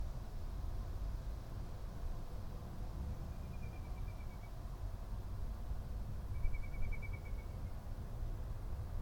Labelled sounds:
Eurasian Whimbrel (Numenius phaeopus)
- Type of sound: flight call, nocturnal flight call
- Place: Kortrijk, West-Vlaanderen, Vlaanderen, Belgium
- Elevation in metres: 20
- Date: 2020-05-01 00:06